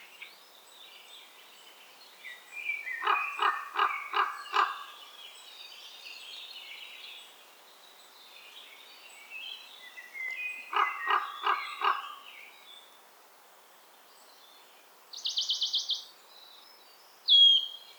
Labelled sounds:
Northern Raven (Corvus corax)
- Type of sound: song